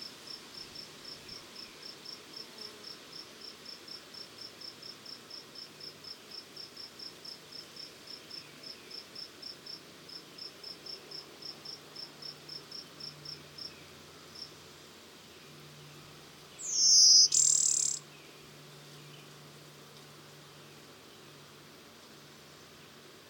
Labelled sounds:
Blue-winged Warbler (Vermivora cyanoptera)
- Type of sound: song